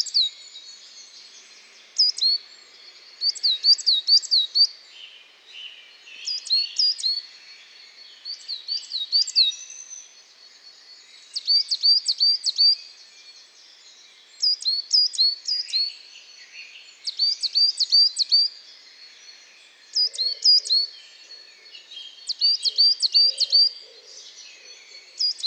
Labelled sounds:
Coal Tit (Periparus ater)